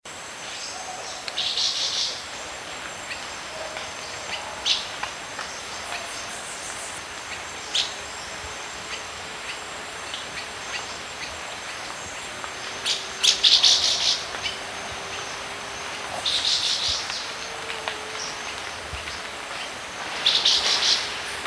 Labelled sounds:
Chestnut-bellied Euphonia (Euphonia pectoralis)
- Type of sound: call
- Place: CEPLAC Una, Una, Bahia, Brazil
- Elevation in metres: 80
- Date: 2008-06-19 12:30
- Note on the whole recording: DCB 620-5